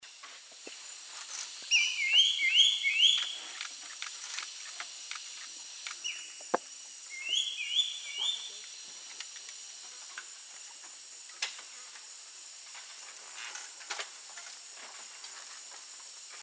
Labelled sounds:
Grey-bellied Hawk (Accipiter poliogaster)
- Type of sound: call
- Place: ACTS, Loreto, Peru
- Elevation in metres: 110
- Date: 2013-12-28 09:00